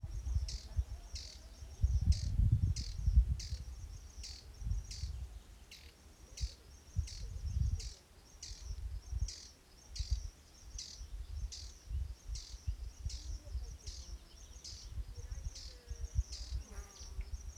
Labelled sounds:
Aberrant Bush Warbler (Horornis flavolivaceus)
- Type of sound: alarm call, call
- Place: Riyueping, Xiling Snow Mountain, Chengdu, Sichuan, China
- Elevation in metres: 3200
- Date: 2022-07-01 15:27